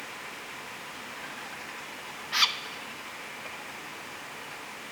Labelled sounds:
Common Snipe (Gallinago gallinago)
- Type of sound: nocturnal flight call
- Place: Skanörs södra stadspark, Vellinge Municipality, Skåne län, Sweden
- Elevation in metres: 0
- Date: 2021-09-02 05:14